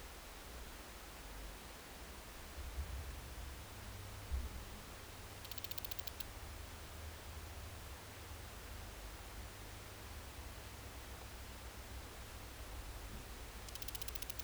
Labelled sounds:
Andros Bright Bush-cricket (Poecilimon klausgerhardi)
- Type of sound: calling song